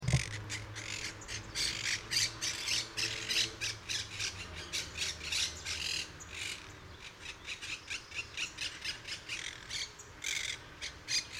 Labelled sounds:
Monk Parakeet (Myiopsitta monachus)
- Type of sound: call
- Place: El Seminario, Mexico
- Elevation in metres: 2200
- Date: 2021-10-04 10:00